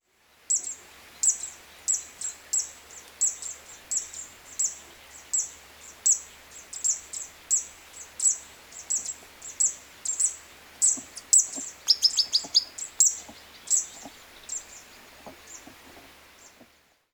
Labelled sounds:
Zitting Cisticola (Cisticola juncidis)
- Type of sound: call, flight call
- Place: Marjal dels Moros (Sagunt), Valencia, Comunidad Valenciana, Spain
- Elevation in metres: 0
- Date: 2020-06-26 12:39
- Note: Entorno compuesto por laguna con vegetación palustre y Tamarix